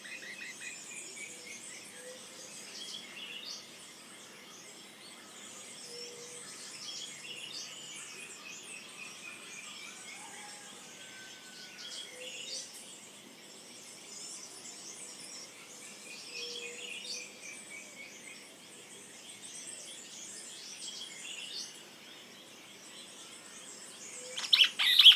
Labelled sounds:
Yellow-bellied Elaenia (Elaenia flavogaster)
- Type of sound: call